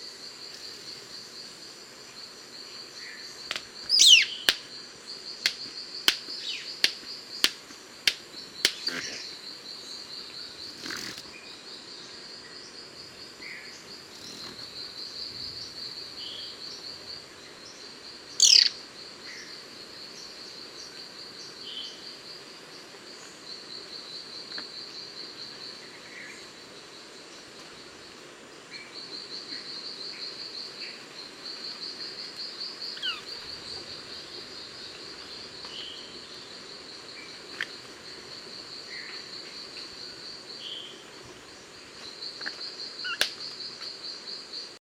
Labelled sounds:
Orange-collared Manakin (Manacus aurantiacus)
- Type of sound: call